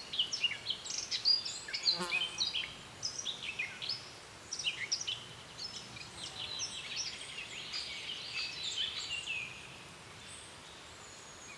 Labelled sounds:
Eurasian Blackcap (Sylvia atricapilla)
- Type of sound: song